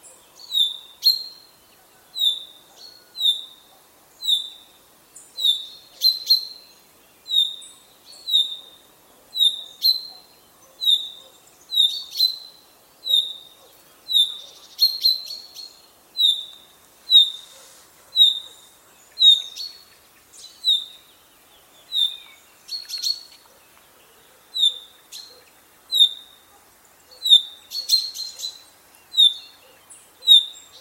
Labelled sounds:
Common Chaffinch (Fringilla coelebs)
- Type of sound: call